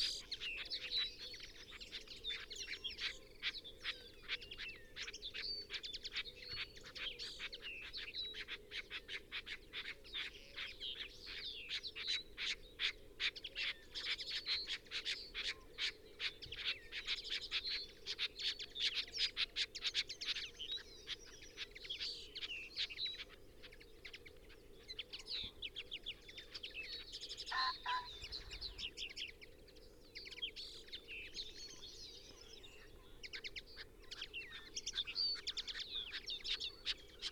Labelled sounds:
Red-legged Partridge (Alectoris rufa)
- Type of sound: call